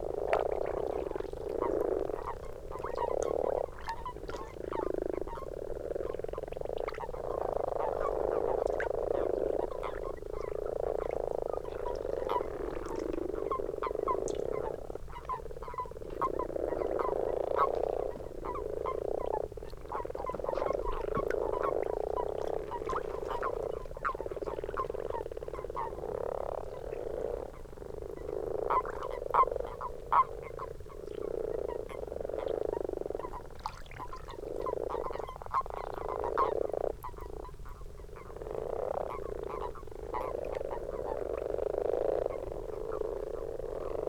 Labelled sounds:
Common Frog (Rana temporaria)
- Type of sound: advertisement call